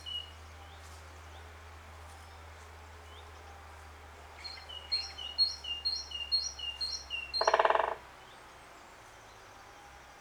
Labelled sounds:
Great Tit (Parus major)
- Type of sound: song